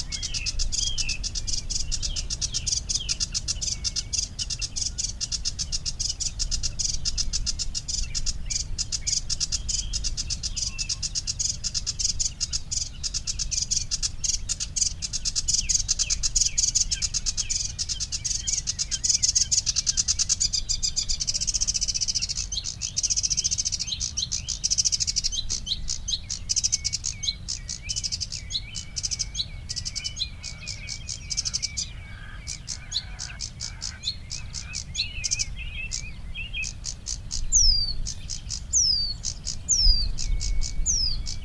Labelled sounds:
Sedge Warbler (Acrocephalus schoenobaenus)
- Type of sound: song